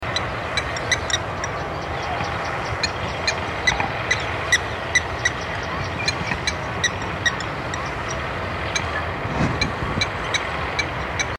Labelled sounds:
Blacksmith Lapwing (Vanellus armatus)
- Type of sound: alarm call
- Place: Intaka Island (Century City), Milnerton, Western Cape, South Africa
- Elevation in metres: 16
- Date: 2003-09-23